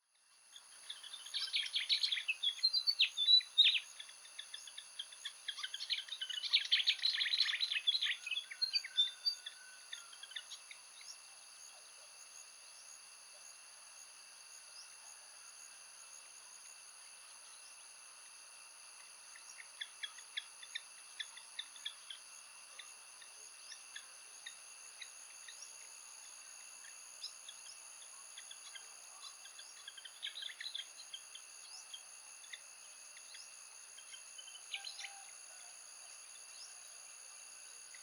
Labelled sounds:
Malaysian Pied Fantail (Rhipidura javanica)
- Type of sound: song
- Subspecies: longicauda
- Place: Hat Kanxa, Vientiane Prefecture, Laos
- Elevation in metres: 170
- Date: 2021-05-03 07:30
- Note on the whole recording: Same as XC649545